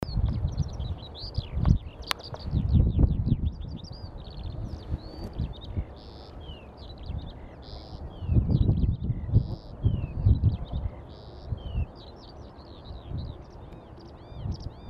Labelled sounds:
Eurasian Skylark (Alauda arvensis)
- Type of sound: song
- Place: Mykolaivs'kyi district, Lviv Oblast, Ukraine
- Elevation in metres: 240
- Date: 2019-04-13 17:00